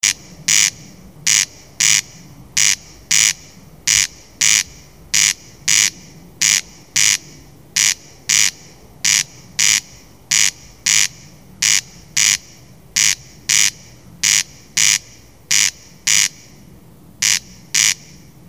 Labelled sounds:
Corn Crake (Crex crex)
- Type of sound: song
- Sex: male
- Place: Arnhem, Arnhem, Gelderland, Netherlands
- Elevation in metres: 50
- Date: 2016-07-08 00:49
- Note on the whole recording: Very Loud and Clear. Bird was approximatly 10 metres away. Almost hurtfull to the ear. No alterations made